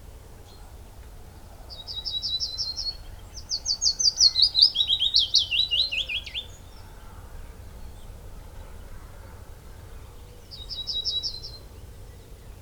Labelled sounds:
Willow Warbler (Phylloscopus trochilus)
- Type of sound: song